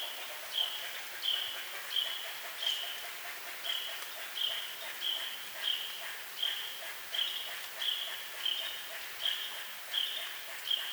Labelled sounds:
Carolina Wren (Thryothorus ludovicianus)
- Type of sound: call